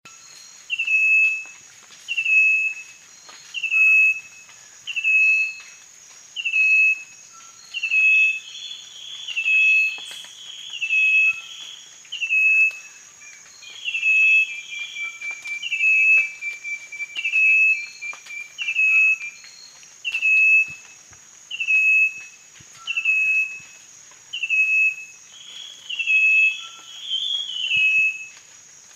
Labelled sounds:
Striped Wren-Babbler (Kenopia striata)
- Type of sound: song
- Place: Kinabatangan Jungle Camp, Lower Kinabatangan River, Sabah, Borneo, Malaysia
- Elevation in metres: 20
- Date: 2008-06-19